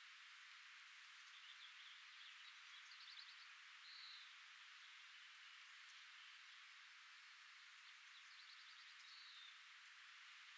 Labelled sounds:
Cassin's Finch (Haemorhous cassinii)
- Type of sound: song